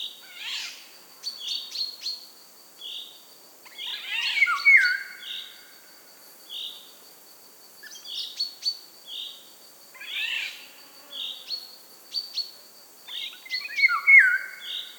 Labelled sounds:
Eurasian Golden Oriole (Oriolus oriolus)